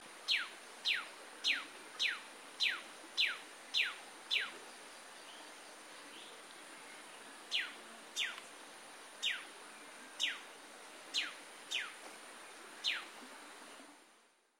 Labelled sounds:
Red-eyed Puffback (Dryoscopus senegalensis)
- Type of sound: song
- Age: adult
- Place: Lope NP, Ogooué-Ivindo, Gabon
- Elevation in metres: 170
- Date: 2022-10-30 10:30